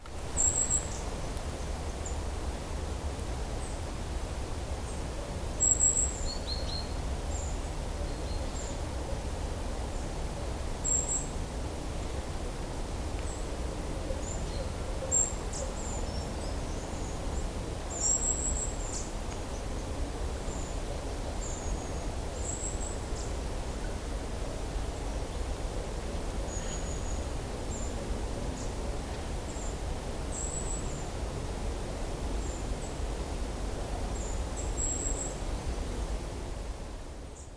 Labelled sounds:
Common Firecrest (Regulus ignicapilla)
- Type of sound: call
- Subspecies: ignicapilla
- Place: Marais de l'Etournel, Pougny, Ain, France
- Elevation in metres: 340
- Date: 2013-11-14 09:30
- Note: contact calls while feeding